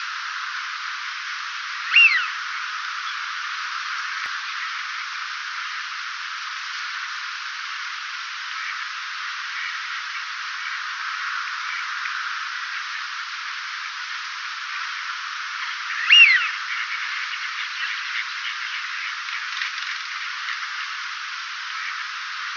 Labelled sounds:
Eurasian Wigeon (Mareca penelope)
- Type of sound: call
- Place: Mazerolles, Pyrénées-Atlantiques, Aquitaine, France
- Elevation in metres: 160
- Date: 2013-12-21 17:30